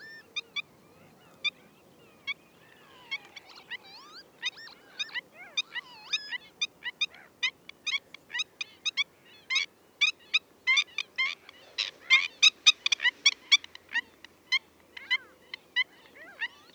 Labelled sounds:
Black-winged Stilt (Himantopus himantopus)
- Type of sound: call